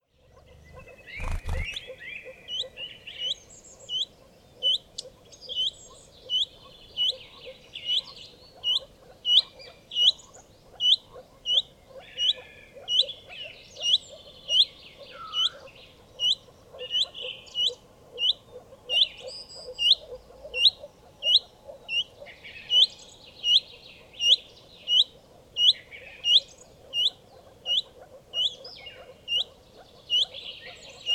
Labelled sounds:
Common Redstart (Phoenicurus phoenicurus)
- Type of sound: call
- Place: Malå Municipality, Västerbottens län, Sweden
- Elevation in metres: 380
- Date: 2020-05-25 06:00